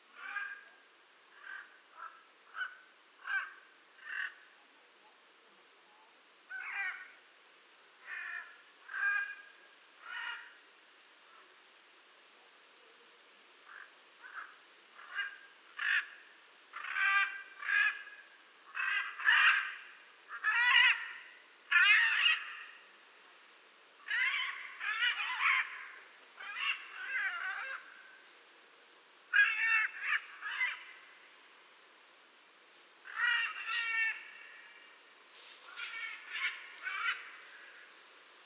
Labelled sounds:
Military Macaw (Ara militaris)
- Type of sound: call